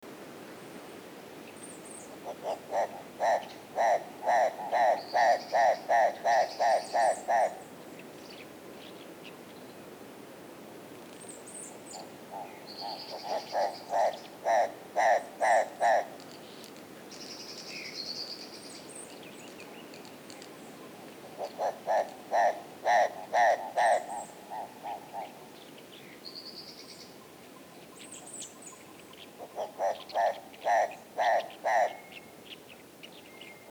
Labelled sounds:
Hartlaub's Turaco (Tauraco hartlaubi)
- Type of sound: call
- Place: Lembus Forest, Elgeyo-Marakwet County, Kenya
- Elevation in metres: 2800
- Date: 2020-03-11 06:50